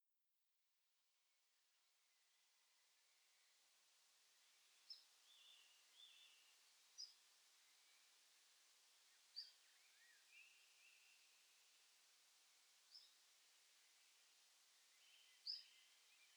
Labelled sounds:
Common Chiffchaff (Phylloscopus collybita)
- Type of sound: call
- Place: Arnhem, Arnhem, Gelderland, Netherlands
- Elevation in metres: 10
- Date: 2017-07-05 05:39